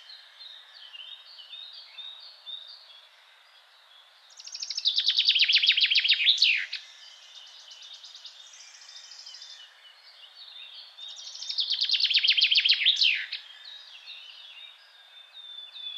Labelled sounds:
Common Chaffinch (Fringilla coelebs)
- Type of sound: song